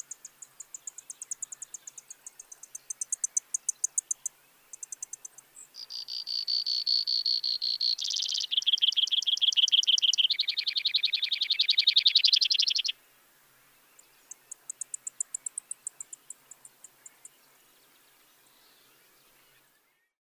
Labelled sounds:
Brewer's Sparrow (Spizella breweri)